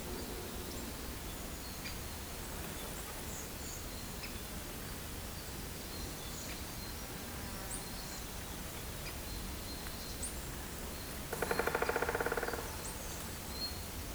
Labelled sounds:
Black Woodpecker (Dryocopus martius)
- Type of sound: drumming